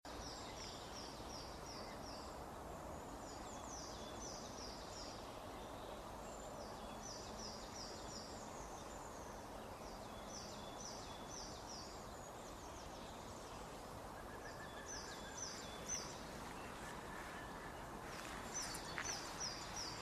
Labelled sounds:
Coal Tit (Periparus ater)
- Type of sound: song
- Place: Heiligenberg (Heidelberg), Karlsruhe, Baden-Württemberg, Germany
- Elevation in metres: 350
- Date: 2019-02-18 07:50